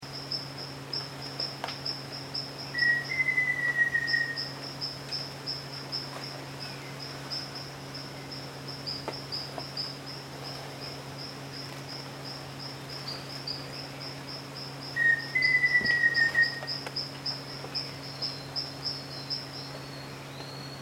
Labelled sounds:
Black-faced Antthrush (Formicarius analis)
- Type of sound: song
- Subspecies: paraensis
- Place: Parauapebas, Para, Brazil
- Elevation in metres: 440
- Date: 2020-02-20 07:00